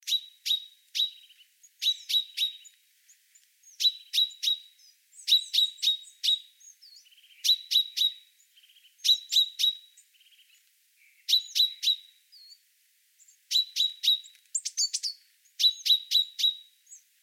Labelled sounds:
Common Chaffinch (Fringilla coelebs)
- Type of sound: call
- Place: Eriz, Thun District, Canton of Bern, Switzerland
- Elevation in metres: 1300
- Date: 2014-04-17 08:30